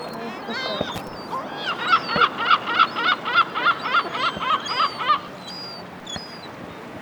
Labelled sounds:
Lesser Black-backed Gull (Larus fuscus)
- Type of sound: call, song
- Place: Reykjavík, Capital Region, Iceland
- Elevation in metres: 40
- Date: 2018-08-17 07:30